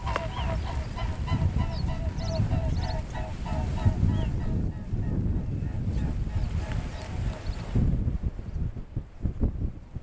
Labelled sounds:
Mute Swan (Cygnus olor)
- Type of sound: flight call
- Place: Berlin, Berlin, Germany
- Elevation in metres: 70
- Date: 2008-04-30 00:00
- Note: Sound of wing beats in flight